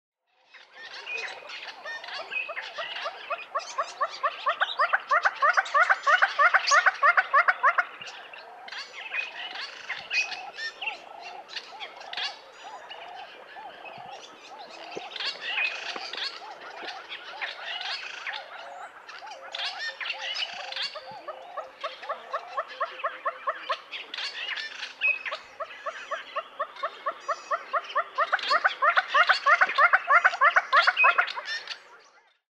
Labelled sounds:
Northern Red-billed Hornbill (Tockus erythrorhynchus)
- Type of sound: song
- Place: Negele - Yabello road, Ethiopia
- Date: 2015-12-14 8:00